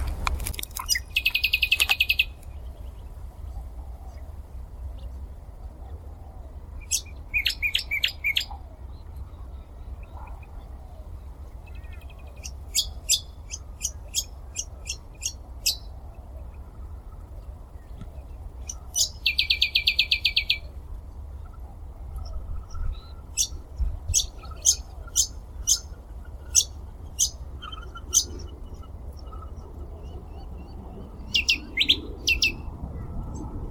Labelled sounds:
Brown Honeyeater (Lichmera indistincta)
- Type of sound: song
- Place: Minnippi Wetlands, Brisbane, Australia
- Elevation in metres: 50
- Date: 2009-07-03